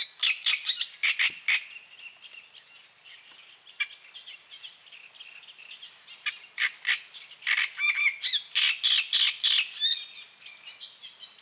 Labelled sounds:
Great Reed Warbler (Acrocephalus arundinaceus)
- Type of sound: song